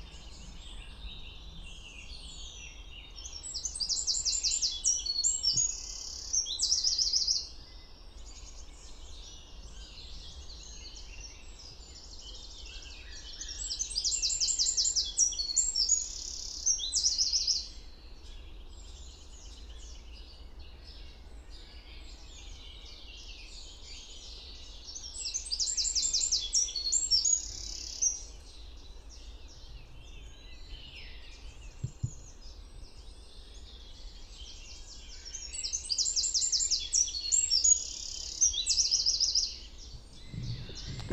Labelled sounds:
Eurasian Wren (Troglodytes troglodytes)
- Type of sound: song